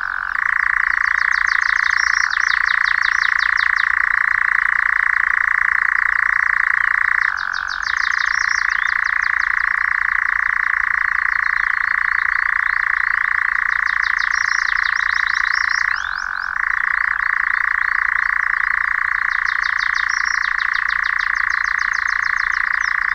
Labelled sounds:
European Nightjar (Caprimulgus europaeus)
- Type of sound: song